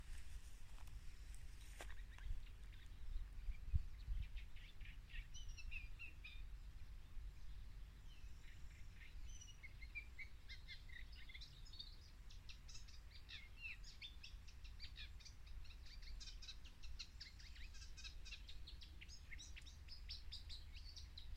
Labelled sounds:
Eurasian Reed Warbler (Acrocephalus scirpaceus)
- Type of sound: subsong
- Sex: male
- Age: adult
- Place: Narbonnaise en Méditerranée Natural Regional Park (near Port-la-Nouvelle), Aude, Occitanie, France
- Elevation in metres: 10
- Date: 2020-06-03 09:19
- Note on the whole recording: Popular hedge in wineyard